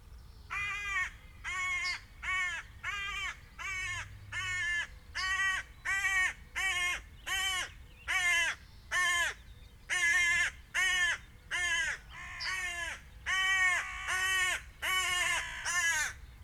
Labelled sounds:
Carrion Crow (Corvus corone)